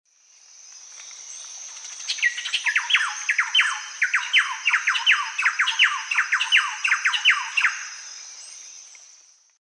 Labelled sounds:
Thrush-like Wren (Campylorhynchus turdinus)
- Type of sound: duet
- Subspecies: hypostictus
- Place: Sucumbíos: 'La Selva Jungle Lodge', n bank Río Napo, Ecuador
- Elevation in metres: 220